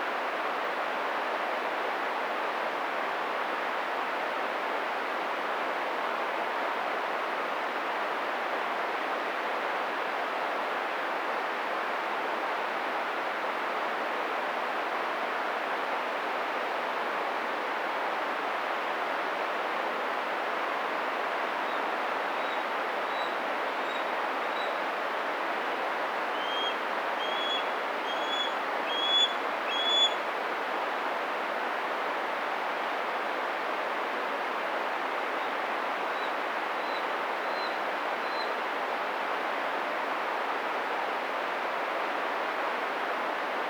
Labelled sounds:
Harris's Hawk (Parabuteo unicinctus)